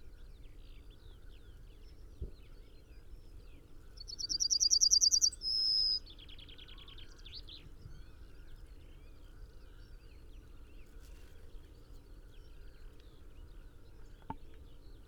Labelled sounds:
Yellowhammer (Emberiza citrinella)
- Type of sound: song